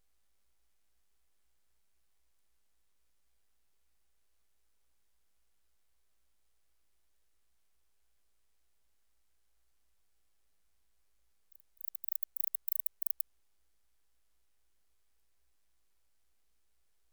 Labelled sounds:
Balkan Saw Bush-cricket (Barbitistes yersini)
- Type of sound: calling song